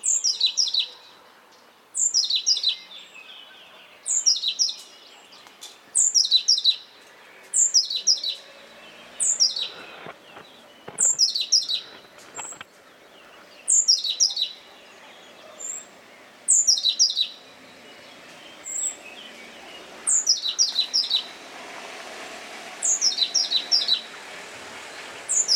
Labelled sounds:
African Blue Tit (Cyanistes teneriffae)
- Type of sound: call